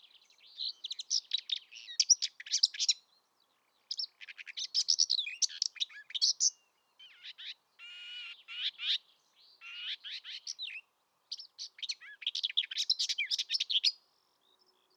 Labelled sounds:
Common Whitethroat (Curruca communis)
- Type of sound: song